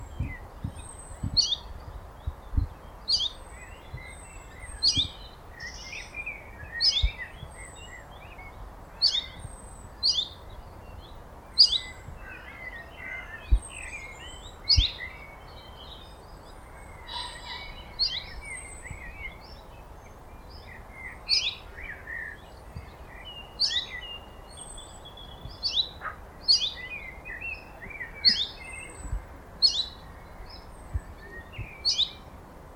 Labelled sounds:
Common Chiffchaff (Phylloscopus collybita)
- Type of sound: call
- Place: Geel, Antwerpen, Vlaanderen, Belgium
- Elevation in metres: 20
- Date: 2017-04-14 20:05